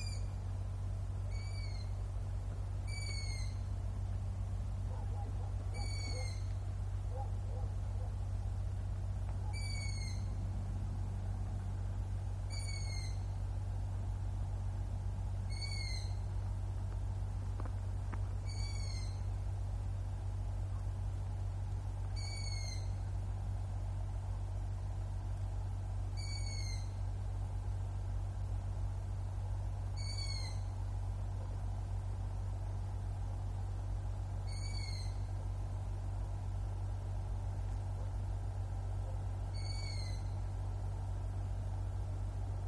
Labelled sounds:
Long-eared Owl (Asio otus)
- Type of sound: begging call